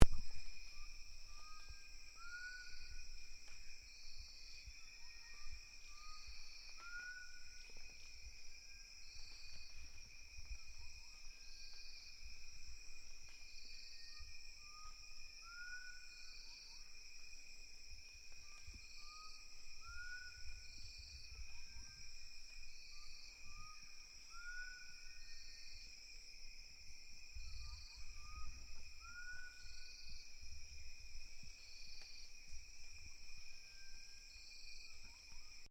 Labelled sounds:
Black Cuckoo (Cuculus clamosus)
- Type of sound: song
- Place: American University of Central Africa (AUCA), Equatorial Guinea
- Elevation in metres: 650
- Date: 2016-01-10 06:00